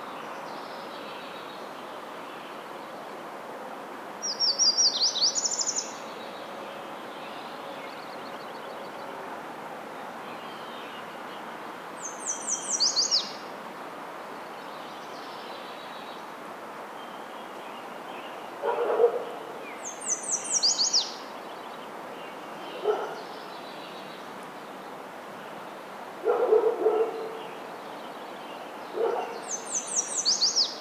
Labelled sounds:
American Yellow Warbler (Setophaga aestiva)
- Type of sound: song